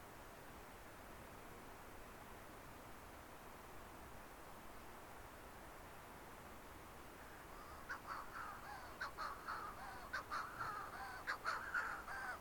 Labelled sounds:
Manx Shearwater (Puffinus puffinus)
- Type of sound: song